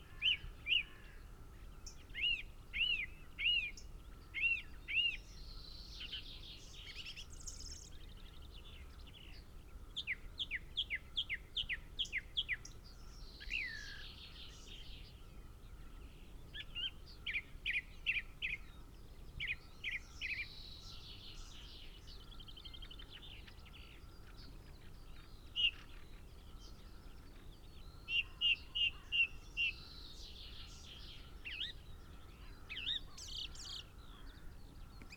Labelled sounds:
Song Thrush (Turdus philomelos)
- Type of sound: song